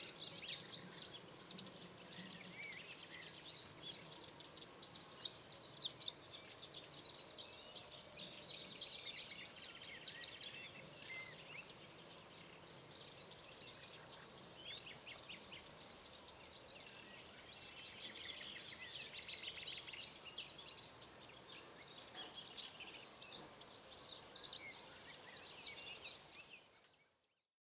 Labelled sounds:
Green Warbler (Phylloscopus nitidus)
- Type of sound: song